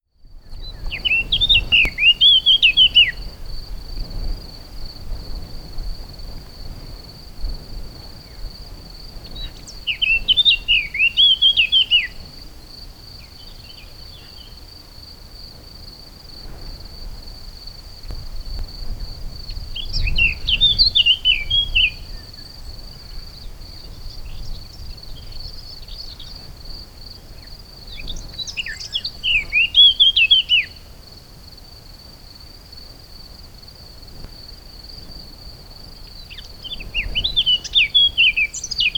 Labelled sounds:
Eurasian Blackcap (Sylvia atricapilla)
- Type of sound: song
- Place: San Marco dei Cavoti, Provincia di Benevento, Campania, Italy
- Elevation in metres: 700
- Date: 2017-05-12 08:00